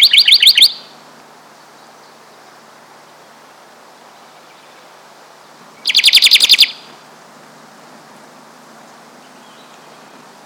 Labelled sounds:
Radde's Warbler (Phylloscopus schwarzi)
- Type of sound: song